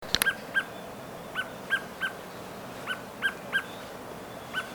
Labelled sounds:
Blackish Tapaculo (Scytalopus latrans)
- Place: Jardín, Antioquia, Colombia
- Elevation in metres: 2900
- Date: 2013-01-16 10:00